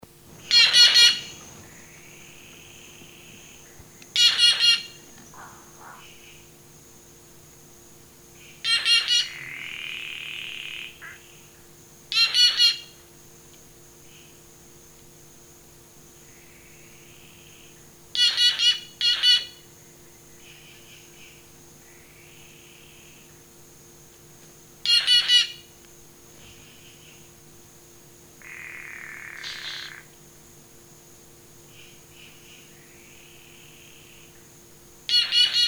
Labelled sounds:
Inca Jay (Cyanocorax yncas)
- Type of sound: call
- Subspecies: yncas
- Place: Zamora-Chinchipe: above 'Cabañas Yankuam' 2 km S Las Orchideas, Nangaritza Valley, Ecuador
- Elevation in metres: 1200
- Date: 2010-08-07 15:30